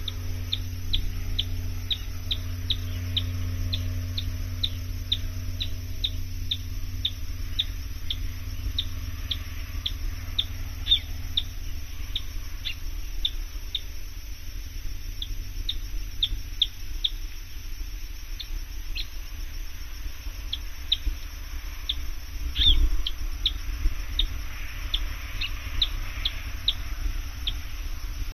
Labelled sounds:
Rufous-sided Crake (Laterallus melanophaius)
- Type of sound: call